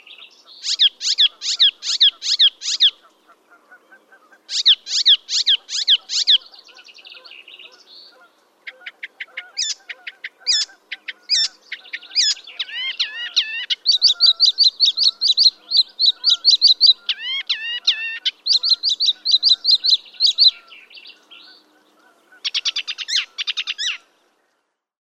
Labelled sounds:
Icterine Warbler (Hippolais icterina)
- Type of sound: song